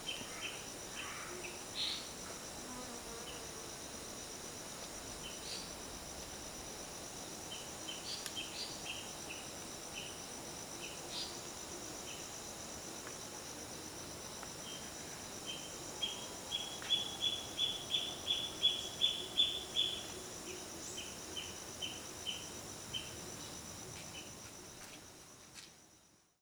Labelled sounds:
Himalayan Cutia (Cutia nipalensis)